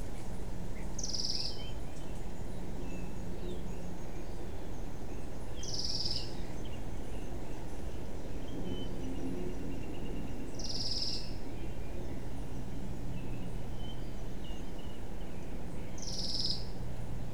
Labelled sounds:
Thorn-tailed Rayadito (Aphrastura spinicauda)
- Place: Estancilla, Valdivia, Chile
- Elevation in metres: 10
- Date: 2024-01-22 10:00